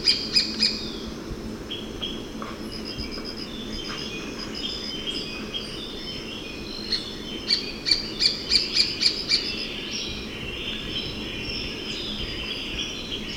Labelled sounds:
Uniform Treehunter (Thripadectes ignobilis)
- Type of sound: song